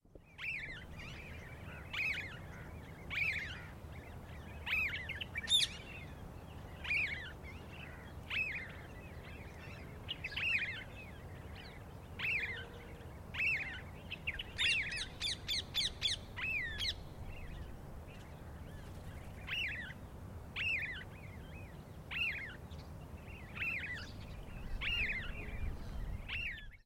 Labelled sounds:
Grey Hypocolius (Hypocolius ampelinus)
- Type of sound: call
- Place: Lulu Island, Abu Dhabi, United Arab Emirates
- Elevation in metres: 0
- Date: 2016-12-01 07:30
- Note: Lone male very close in low tree, calling to small others in small flock c15m away. Same bird as XC345687